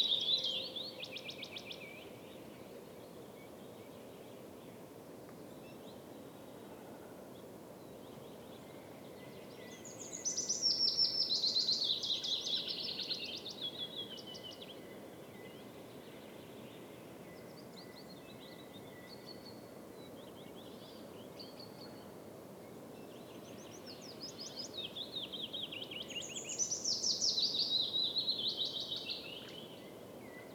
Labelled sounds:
Willow Warbler (Phylloscopus trochilus)
- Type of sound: song